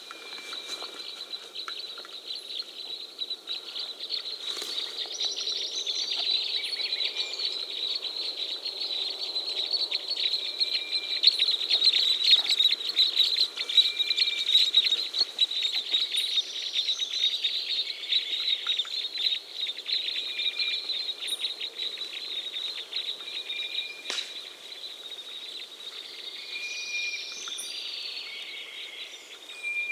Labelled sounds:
Red Crossbill (Loxia curvirostra)
- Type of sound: flight call
- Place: Slyudyansky District, Irkutskaya oblast, Russian Federation
- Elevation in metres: 500
- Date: 2019-06-27 05:00